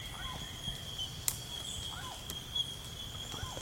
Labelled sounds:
Band-tailed Guan (Penelope argyrotis)
- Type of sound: call
- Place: Los Salias, Miranda, Venezuela
- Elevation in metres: 1700
- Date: 2011-05-21 07:00